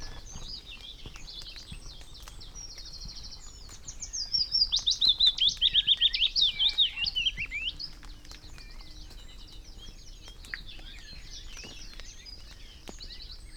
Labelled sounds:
Willow Warbler (Phylloscopus trochilus)
- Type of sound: song